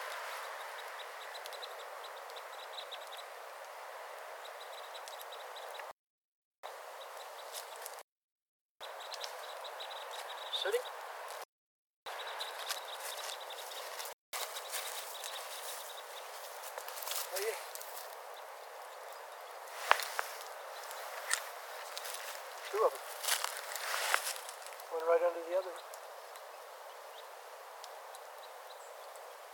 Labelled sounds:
Red Crossbill (Loxia curvirostra)
- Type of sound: call
- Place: Sandy Hook, Monmouth Co., NJ, United States
- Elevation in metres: 0
- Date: 2020-12-28 08:00
- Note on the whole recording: Feeding on Scotch Pine